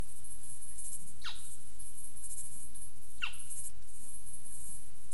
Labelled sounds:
Boreal Owl (Aegolius funereus)
- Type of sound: call
- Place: Gotland, Gotlands län, Sweden
- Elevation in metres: 0
- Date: 2021-08-21 22:18